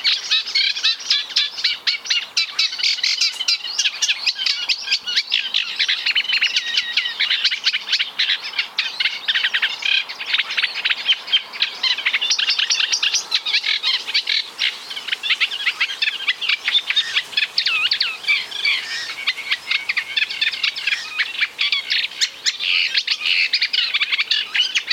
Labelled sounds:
Eurasian Reed Warbler (Acrocephalus scirpaceus)
- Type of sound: song